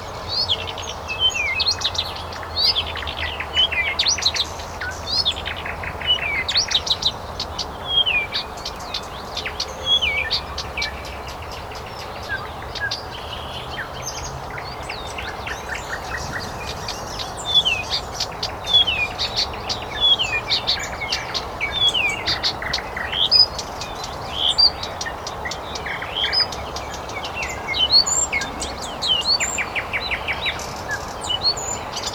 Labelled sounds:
Blyth's Reed Warbler (Acrocephalus dumetorum)
- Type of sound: song